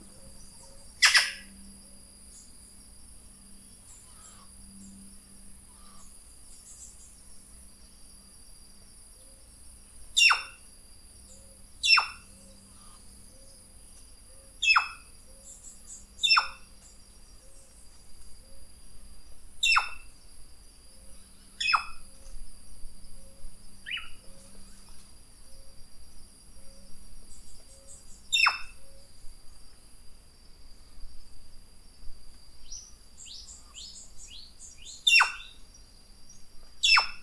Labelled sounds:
Plush-crested Jay (Cyanocorax chrysops)
- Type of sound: song
- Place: Botucatu, São Paulo, Brazil
- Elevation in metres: 850
- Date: 2018-02-16 10:00